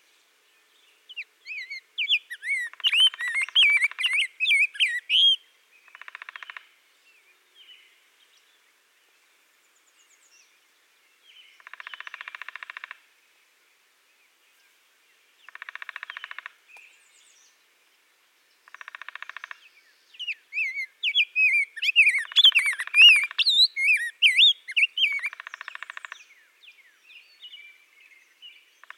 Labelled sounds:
Rose-breasted Grosbeak (Pheucticus ludovicianus)
- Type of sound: song